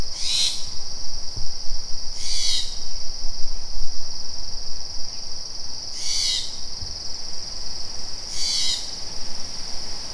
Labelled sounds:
Tablas Drongo (Dicrurus menagei)
- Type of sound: call
- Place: Calatrava, Romblon, MIMAROPA, Philippines
- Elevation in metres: 380
- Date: 2024-02-14 16:00